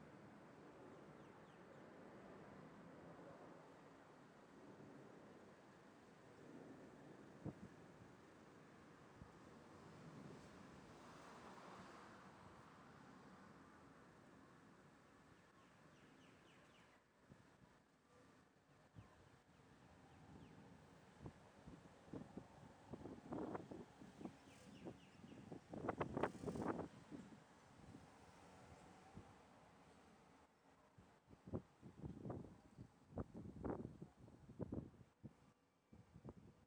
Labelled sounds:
Common Myna (Acridotheres tristis)
- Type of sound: song